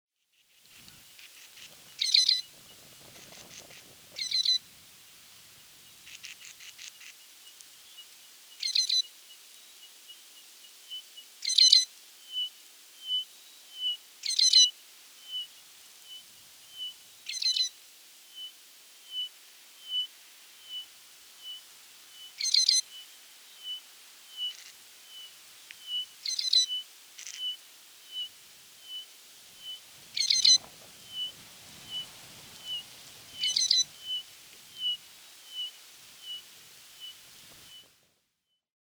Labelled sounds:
Great Grey Shrike (Lanius excubitor)
- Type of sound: call
- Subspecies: elegans
- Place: Oued Jenna, Western Sahara, Morocco
- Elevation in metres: 279
- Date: 2014-03-05 10:00